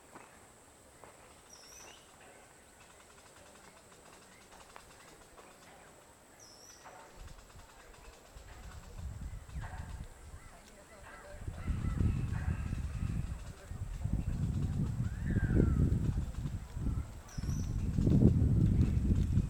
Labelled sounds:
Ochre-lored Flatbill (Tolmomyias flaviventris)
- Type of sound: call
- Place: Colosó, Sucre, Colombia
- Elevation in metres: 130
- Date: 2017-02-15 17:00